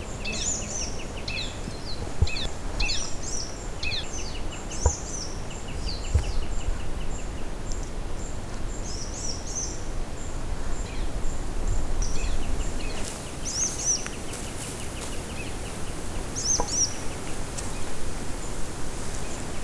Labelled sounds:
Amani Sunbird (Hedydipna pallidigaster)
- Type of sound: call